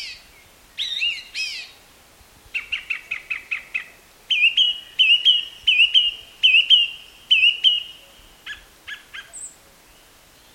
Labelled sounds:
Song Thrush (Turdus philomelos)
- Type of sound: song